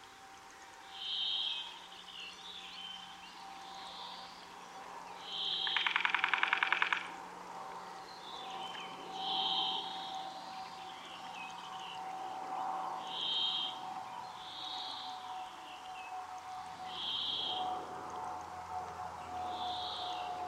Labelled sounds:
Eurasian Three-toed Woodpecker (Picoides tridactylus)
- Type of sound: drumming